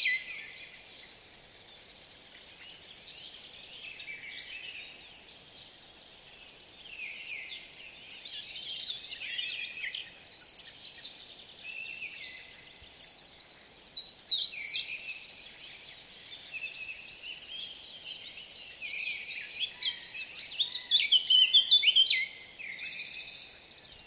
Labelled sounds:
Eurasian Blackcap (Sylvia atricapilla)
- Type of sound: song